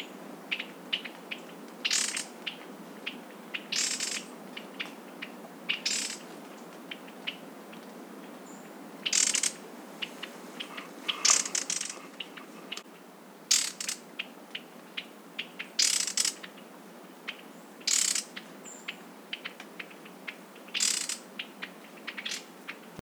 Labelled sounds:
Grey-breasted Wood Wren (Henicorhina leucophrys)
- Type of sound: alarm call